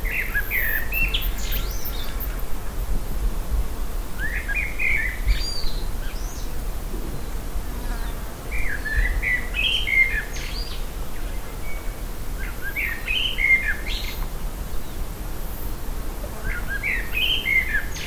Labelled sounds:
Common Blackbird (Turdus merula)
- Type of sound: song